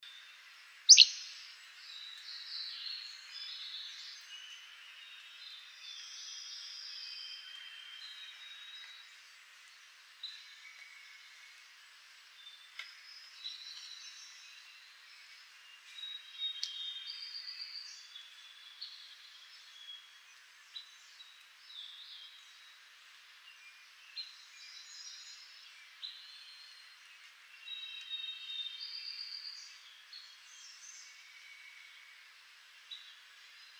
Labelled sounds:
Hammond's Flycatcher (Empidonax hammondii)
- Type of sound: song
- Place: Fish Creek, near Hyder, Alaska, United States
- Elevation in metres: 40
- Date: 2014-06-24 08:30
- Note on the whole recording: burry phrase 2x